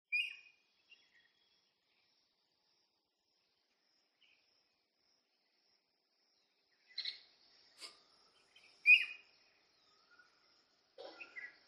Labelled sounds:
Jacobin Cuckoo (Clamator jacobinus)
- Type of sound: song
- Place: BHUSAWAL THERMAL POWER STATION, DEEPNAGAR, India
- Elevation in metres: 220
- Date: 2017-07-10